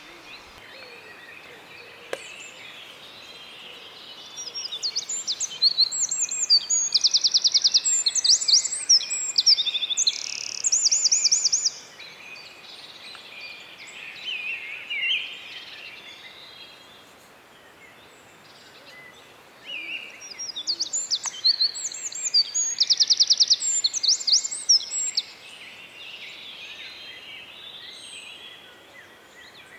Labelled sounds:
Eurasian Wren (Troglodytes troglodytes)
- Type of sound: song